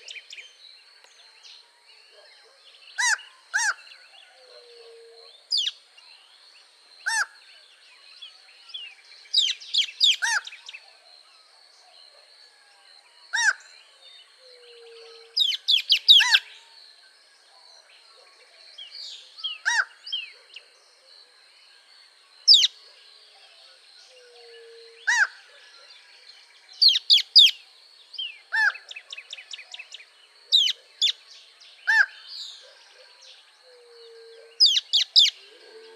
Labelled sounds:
Social Flycatcher (Myiozetetes similis)
- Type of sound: call